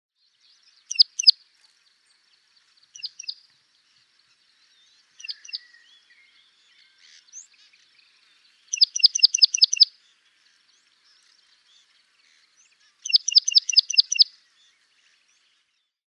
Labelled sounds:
Red-fronted Prinia (Prinia rufifrons)